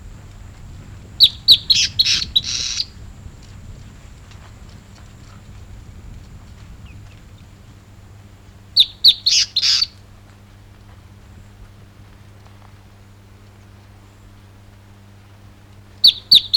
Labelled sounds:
Streak-headed Antbird (Drymophila striaticeps)
- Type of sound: call